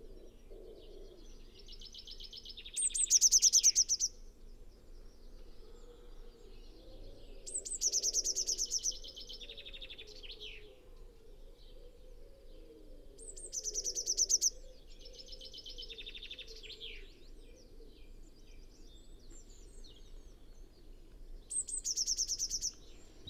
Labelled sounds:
Eurasian Blue Tit (Cyanistes caeruleus)
- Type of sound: call